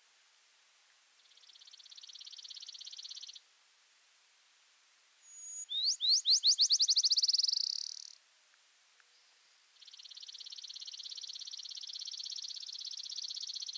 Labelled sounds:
Black-chinned Sparrow (Spizella atrogularis)
- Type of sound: song